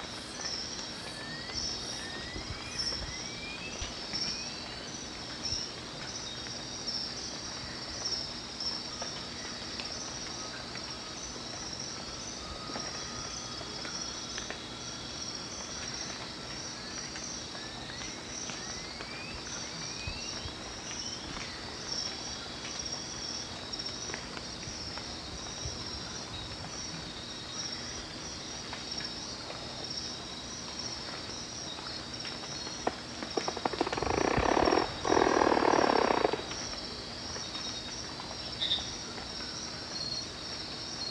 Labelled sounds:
Red-throated Piping Guan (Pipile cujubi)